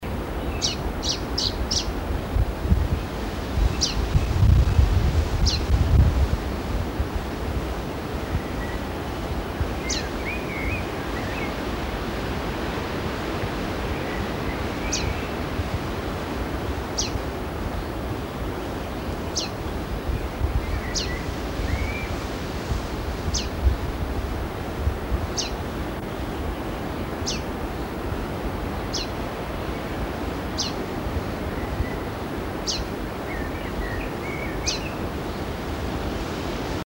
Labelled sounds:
Common Chaffinch (Fringilla coelebs)
- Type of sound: begging call, begging call of juvenile
- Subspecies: coelebs
- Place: Sweden Hallands Väderö, Sweden
- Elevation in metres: 10
- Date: 2009-05-28 17:50